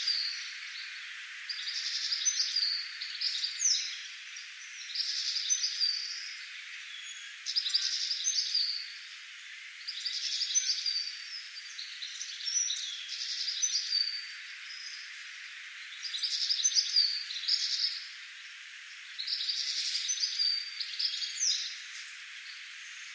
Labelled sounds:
European Goldfinch (Carduelis carduelis)